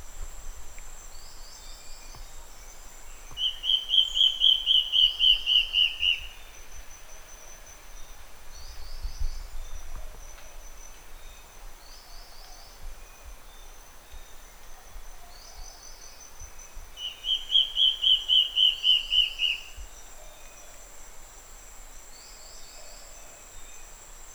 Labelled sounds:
Black-faced Antbird (Myrmoborus myotherinus)
- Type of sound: song